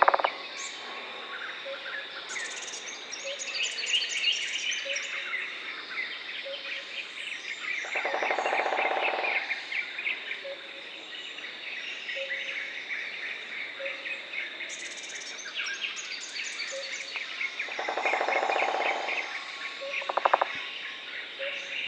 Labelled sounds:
Yellow-crested Woodpecker (Chloropicus xantholophus)
- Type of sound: drumming